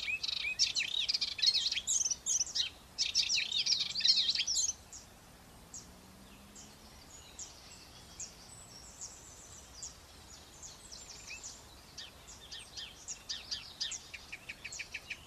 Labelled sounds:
Melodious Warbler (Hippolais polyglotta)